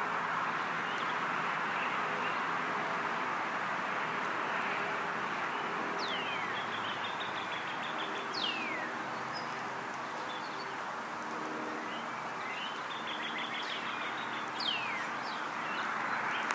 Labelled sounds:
Northern Cardinal (Cardinalis cardinalis)
- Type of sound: song